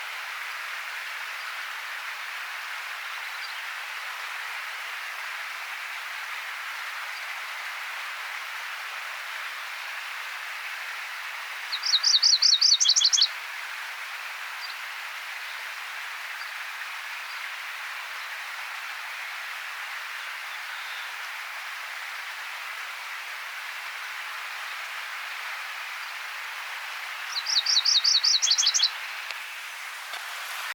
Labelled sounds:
MacGillivray's Warbler (Geothlypis tolmiei)
- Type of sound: song